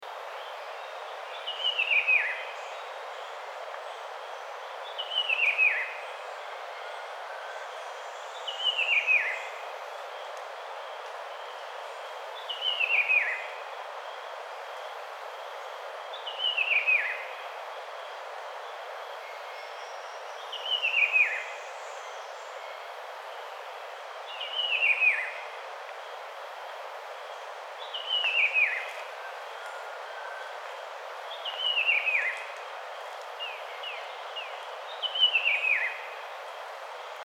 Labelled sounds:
Black-billed Peppershrike (Cyclarhis nigrirostris)
- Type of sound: song
- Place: Santuario Otun-Quimbaya, Perreira, Tolima, Colombia
- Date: 2008-02-14 08:45
- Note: Bird not seen, should be this species here